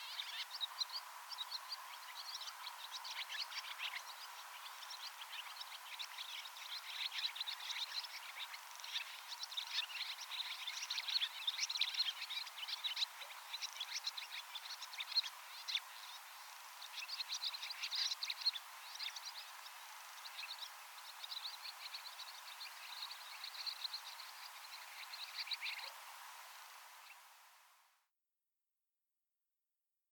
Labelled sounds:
Barn Swallow (Hirundo rustica)
- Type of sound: flight call